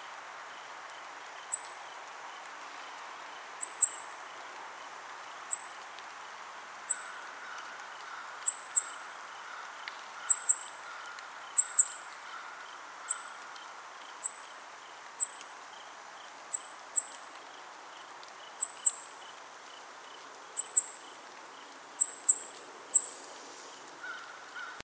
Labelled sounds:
Bachman's Sparrow (Peucaea aestivalis)
- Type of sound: alarm call